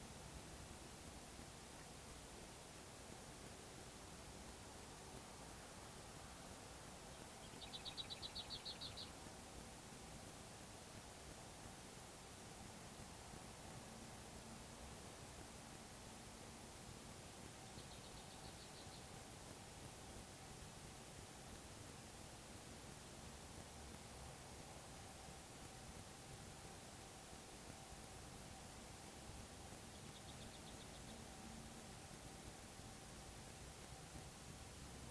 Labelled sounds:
Lesser Whitethroat (Curruca curruca)
- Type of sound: nocturnal flight call